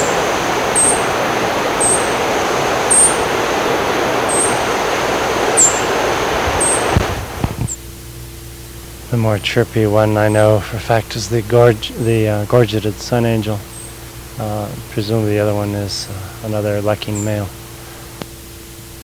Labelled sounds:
Gorgeted Sunangel (Heliangelus strophianus)
- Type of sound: lekking